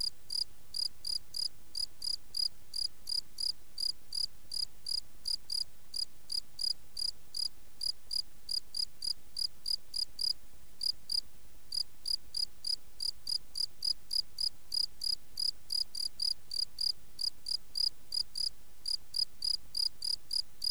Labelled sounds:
Field Cricket (Gryllus campestris)
- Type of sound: calling song
- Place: Durmitor, Pivska Planina, Donj Unač, Montenegro
- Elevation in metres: 1200
- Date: 1988-07-29